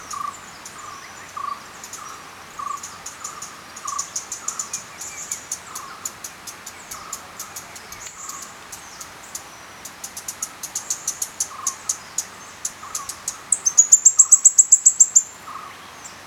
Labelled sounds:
Nilgiri Flowerpecker (Dicaeum concolor)
- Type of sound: call
- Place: Kakkadampoyil, Malappuram, Kerala, India
- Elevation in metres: 650
- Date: 2015-02-08 11:00